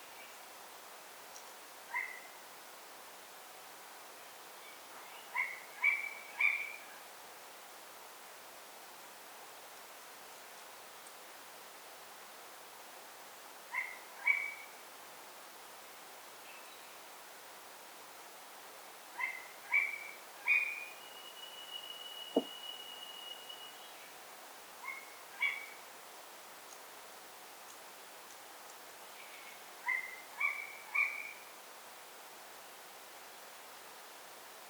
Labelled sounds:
Tawny Owl (Strix aluco)